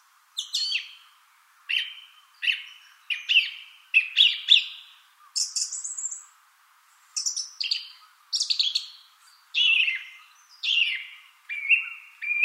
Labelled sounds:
Song Thrush (Turdus philomelos)
- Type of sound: song